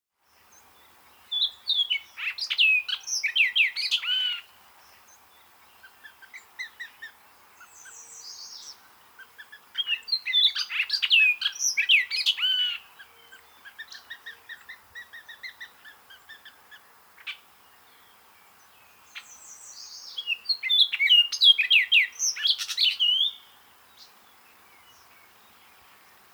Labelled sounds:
Orchard Oriole (Icterus spurius)
- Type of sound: call, song
- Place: Table Mt Wildlife Habitat Management Area, Torrington, Wyoming, United States
- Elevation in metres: 1300
- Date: 2013-05-18 09:34